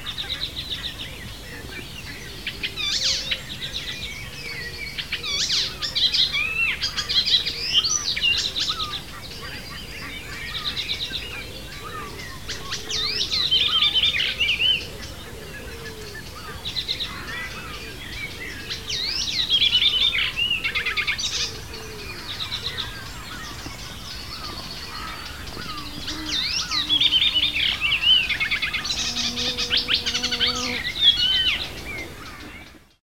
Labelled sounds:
Icterine Warbler (Hippolais icterina)
- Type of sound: song